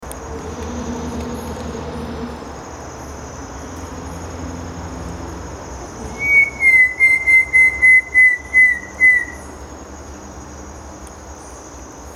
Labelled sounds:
Streak-chested Antpitta (Hylopezus perspicillatus)
- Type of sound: song
- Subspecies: intermedius
- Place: Quebrada González, Parque Nacional Braulio Carrillo, trail to river below office, Costa Rica
- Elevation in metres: 420
- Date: 2015-03-19 06:38
- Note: Unmodified, converted from MOV video file. Bird calling from ground in understory, near small stream in flat, low-lying terrain. Spontaneous song near nest under construction, close to clutch initiation. Adult was aware of observer presence, but did not seem agitated. Slightly overcast, no wind. Song referenced in Greeney 2018. Antpittas and Gnateaters, Cristopher Helm, London